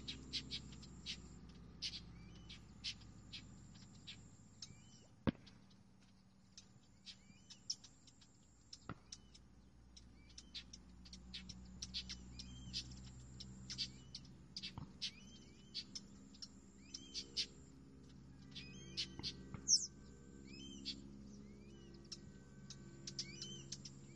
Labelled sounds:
Black-headed Weaver (Ploceus melanocephalus)